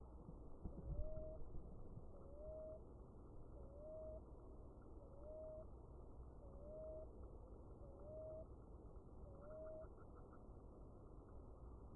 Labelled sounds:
Common Ground Dove (Columbina passerina)
- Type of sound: song
- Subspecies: pallescens
- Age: adult
- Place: Privanzas Los Mochis Ahome, Sinaloa, Mexico
- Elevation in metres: 10
- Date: 2020-06-20 07:30